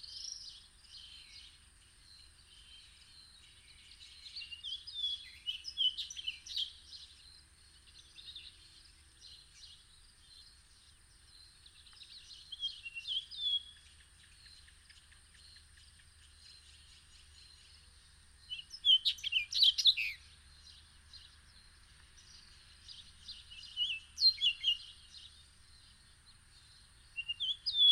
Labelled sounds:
Orchard Oriole (Icterus spurius)
- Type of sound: song